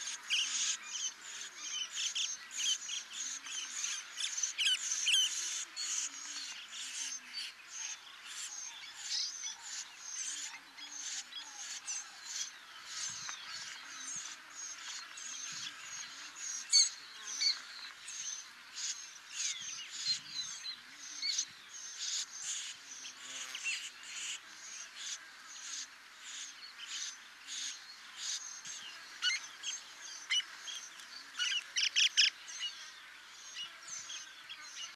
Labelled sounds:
Grey-capped Social Weaver (Pseudonigrita arnaudi)
- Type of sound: call